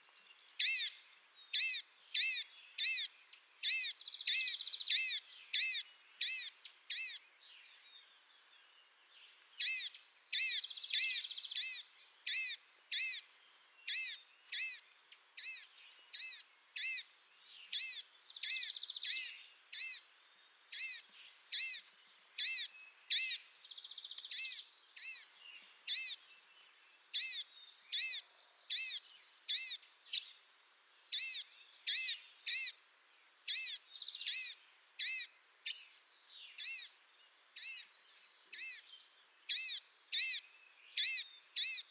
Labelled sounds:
Blue-grey Gnatcatcher (Polioptila caerulea)